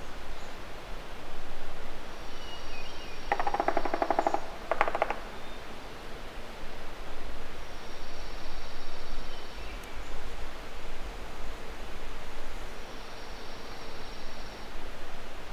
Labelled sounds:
American Three-toed Woodpecker (Picoides dorsalis)
- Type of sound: drumming